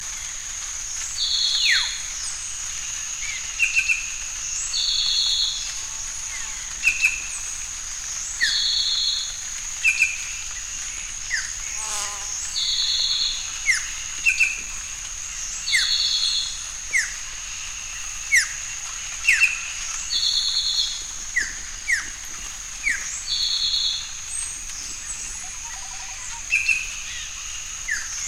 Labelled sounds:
Cayenne Jay (Cyanocorax cayanus)
- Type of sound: call
- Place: Rio Grande area, Bolivar 100 -, Venezuela
- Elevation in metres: 400
- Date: 1994-02-13